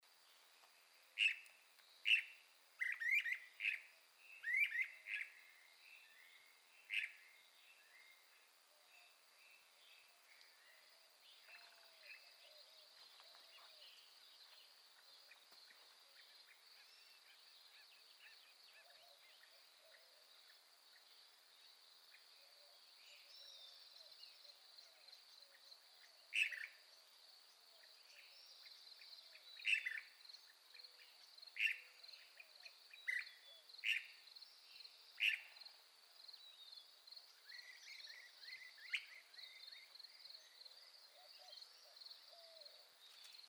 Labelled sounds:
Brown-crested Flycatcher (Myiarchus tyrannulus)
- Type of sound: call
- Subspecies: magister
- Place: Portal, Arizona, United States
- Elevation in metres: 1400
- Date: 2012-06-24 05:18
- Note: Variety of interaction calls; very soft twitter at 0:37 believed to be from female